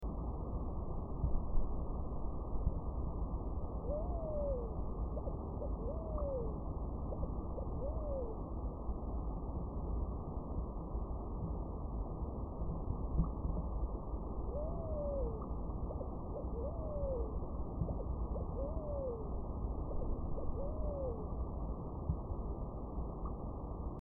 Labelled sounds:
Pale-vented Pigeon (Patagioenas cayennensis)
- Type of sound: song
- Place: ADAMI, Parque Nacional das Araucárias, Ponte Serrada, Santa Catarina, Brazil
- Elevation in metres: 1130
- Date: 2008-10-25